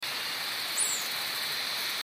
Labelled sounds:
Variegated Flycatcher (Empidonomus varius)
- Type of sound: call
- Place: Araponga, Minas Gerais, Brazil
- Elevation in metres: 950
- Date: 2012-03-02 10:30